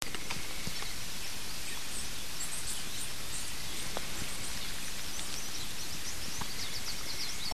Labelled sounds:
Lacrimose Mountain Tanager (Anisognathus lacrymosus)
- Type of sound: song
- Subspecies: yariguierum
- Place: Lepipuerto, Serrania de los Yariguies, Colombia
- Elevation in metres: 2900